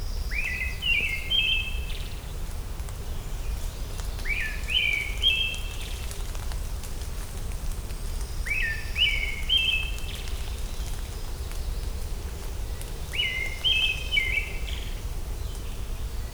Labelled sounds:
Pale Thrush (Turdus pallidus)
- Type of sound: song